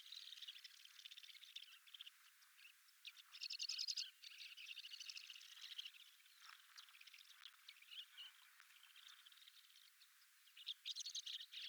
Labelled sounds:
Raimondi's Yellow Finch (Sicalis raimondii)
- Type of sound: song